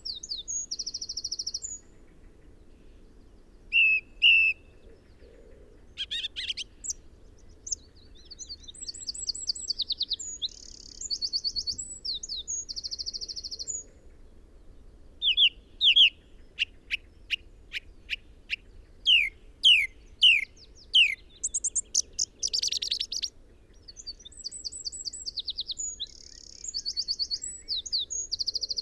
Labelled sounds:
Song Thrush (Turdus philomelos)
- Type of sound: song